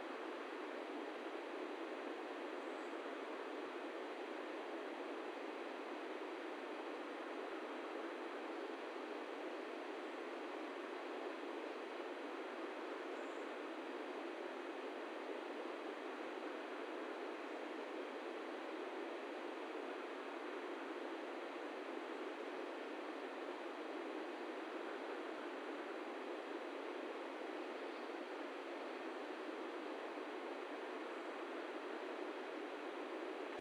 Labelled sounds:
Mountain Peacock-Pheasant (Polyplectron inopinatum)
- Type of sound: call